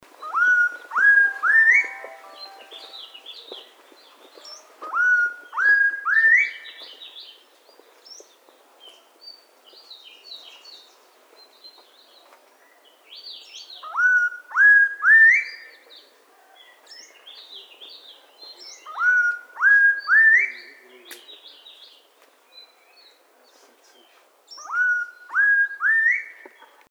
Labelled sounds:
Spotted Laughingthrush (Ianthocincla ocellata)
- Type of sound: song
- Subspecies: artemisiae
- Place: Emeishan, temple trail at 2400m, Sichuan, China
- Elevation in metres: 2400
- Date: 2014-05-27 18:15
- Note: Same individual as XC183782